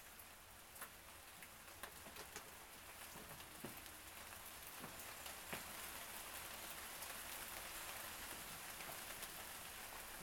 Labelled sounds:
Ameline Swiftlet (Aerodramus amelis)
- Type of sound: masl approx echo location